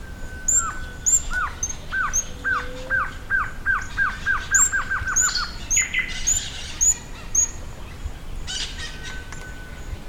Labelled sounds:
Golden-spangled Piculet (Picumnus exilis)
- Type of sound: song
- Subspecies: buffonii
- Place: Oriximiná, Pará, Brazil
- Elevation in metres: 20
- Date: 2016-07-15 07:00